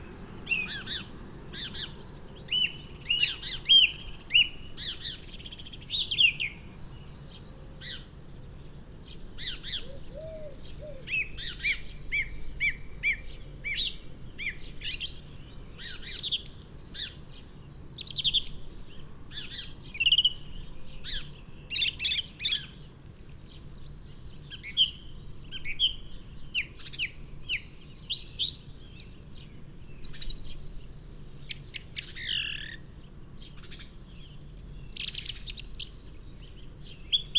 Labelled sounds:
Song Thrush (Turdus philomelos)
- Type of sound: song
- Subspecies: clarkei
- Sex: male
- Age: adult
- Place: Ryedale District (near Helperthorpe), North Yorkshire, England, United Kingdom
- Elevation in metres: 80
- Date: 2021-02-19 06:54